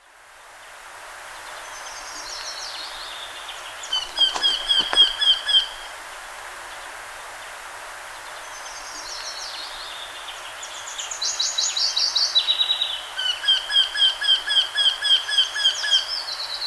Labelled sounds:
Eurasian Wryneck (Jynx torquilla)
- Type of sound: song
- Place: Bakkejord, Tromsø, Troms og Finnmark, Norway
- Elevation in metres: 20
- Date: 2023-06-02 07:00